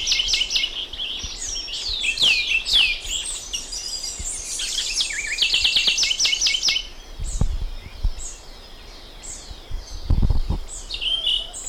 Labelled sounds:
House Wren (Troglodytes aedon)